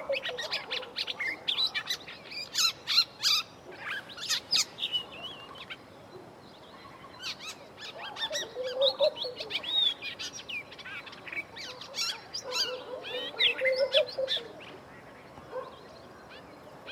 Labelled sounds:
Icterine Warbler (Hippolais icterina)
- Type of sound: song